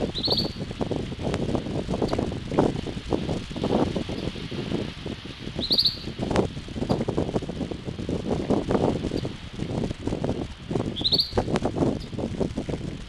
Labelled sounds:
Tropical Kingbird (Tyrannus melancholicus)
- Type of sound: song
- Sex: male
- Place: South Padre Island Convention Center, South Padre Island, Cameron County, Texas, United States
- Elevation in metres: 0
- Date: 2011-01-03 07:30